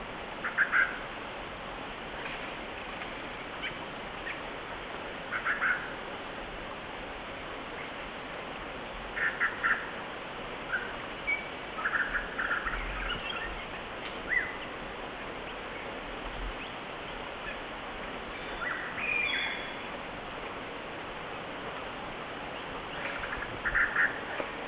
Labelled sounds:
Little Greenbul (Eurillas virens)
- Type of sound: call
- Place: Suni camp surroundings, daily trips, Chita Forest, southern Udzungwa Scarp, Tanzania
- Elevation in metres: 1651
- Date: 2019-07-13 11:07